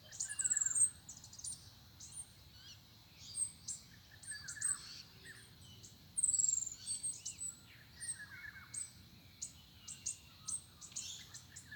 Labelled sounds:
Superb Fairywren (Malurus cyaneus)
- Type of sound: call